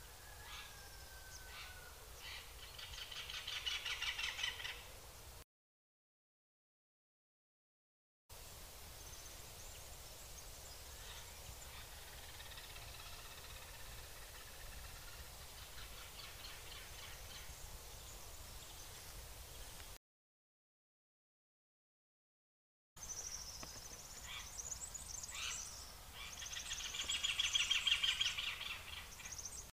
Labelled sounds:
Great Spotted Cuckoo (Clamator glandarius)
- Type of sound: song